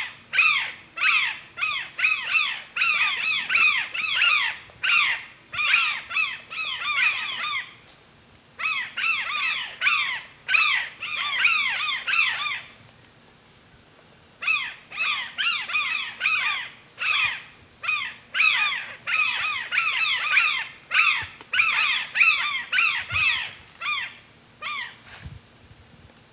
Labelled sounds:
Azure Jay (Cyanocorax caeruleus)
- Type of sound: call